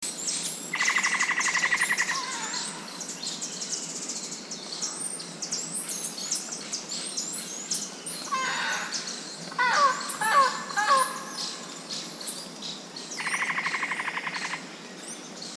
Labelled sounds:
Goeldi's Antbird (Percnostola goeldii)
- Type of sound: alarm call
- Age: adult
- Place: Purus River, Boca do Acre, State of Amazonas, Brazil
- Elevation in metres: 150
- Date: 2017-07-24 06:30
- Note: FCF02209 - Fonoteca Casa da Floresta